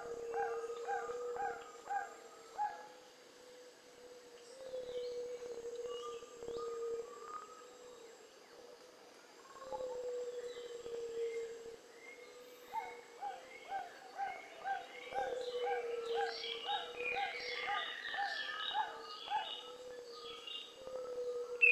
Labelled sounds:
Black-tailed Trogon (Trogon melanurus)
- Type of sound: song